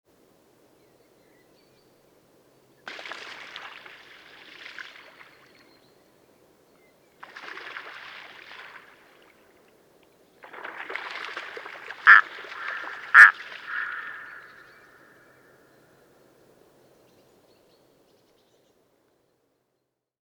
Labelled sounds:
Red-throated Loon (Gavia stellata)
- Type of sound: alarm call, call
- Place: Tivedens National Park, Västergötland, Sweden
- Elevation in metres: 170
- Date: 2014-07-15 07:06
- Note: Territorial fight and at end alarm call